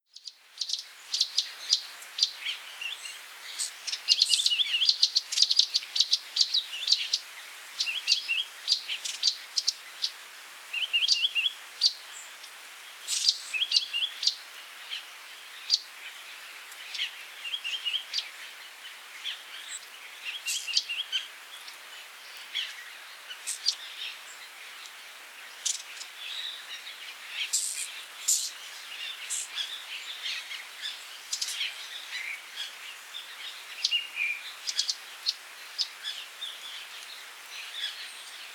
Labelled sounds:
White-tailed Nuthatch (Sitta himalayensis)
- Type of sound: call, song
- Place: between Ulleri and Ghorepani, western region, Nepal
- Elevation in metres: 2500
- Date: 1987-01-07 12:30
- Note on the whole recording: calls of two birds, one bird singing